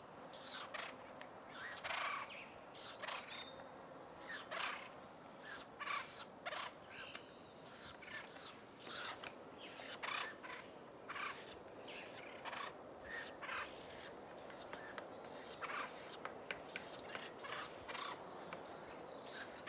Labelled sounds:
Acorn Woodpecker (Melanerpes formicivorus)